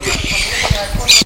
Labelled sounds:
Fiery-shouldered Parakeet (Pyrrhura egregia)
- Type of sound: flight call
- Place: La Escalera, Bolívar, Venezuela
- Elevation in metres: 1400
- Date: 2015-02-12 09:30